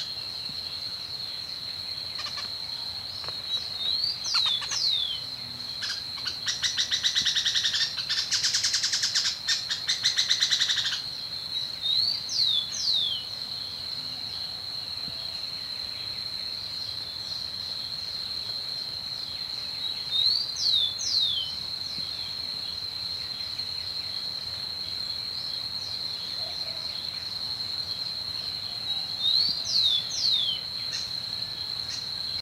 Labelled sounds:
Buff-browed Foliage-gleaner (Syndactyla rufosuperciliata)
- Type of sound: song